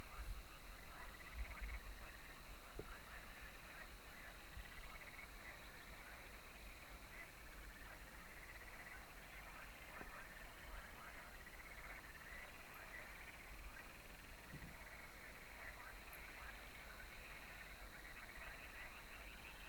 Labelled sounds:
Baillon's Crake (Zapornia pusilla)
- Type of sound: song
- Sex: male
- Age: adult
- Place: Arrondissement d'Abbeville (near Noyelles-sur-Mer), Somme, Hauts-de-France, France
- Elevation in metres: 0
- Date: 2021-06-01 01:38